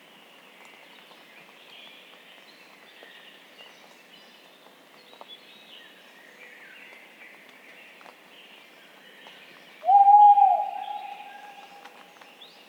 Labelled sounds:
Tawny Owl (Strix aluco)
- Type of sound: song